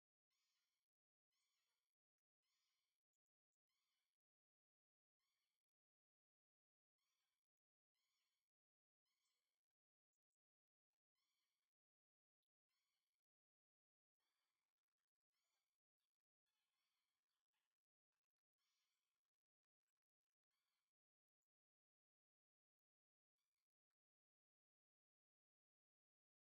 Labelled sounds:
Black-winged Stilt (Himantopus himantopus)
- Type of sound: call